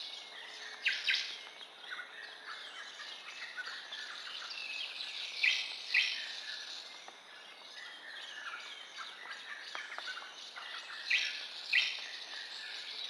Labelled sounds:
Common Square-tailed Drongo (Dicrurus ludwigii)
- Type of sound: song
- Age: adult
- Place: Mutare, Manicaland Province, Zimbabwe
- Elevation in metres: 1600
- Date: 2019-12-10 05:00
- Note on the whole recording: Bird seen calling from the top of a dead tree in the early morning during the dawn chorus while it was hawking insects in mid summer